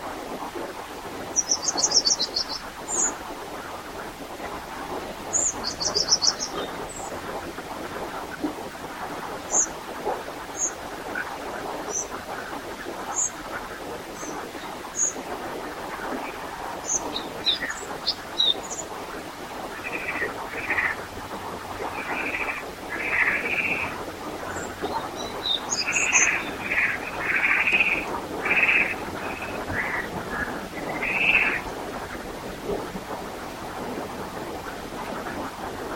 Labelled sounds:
Semicollared Flycatcher (Ficedula semitorquata)